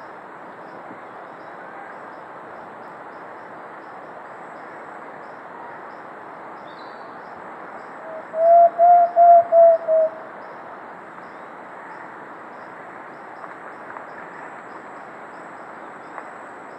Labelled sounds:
Thrush-like Antpitta (Myrmothera campanisona)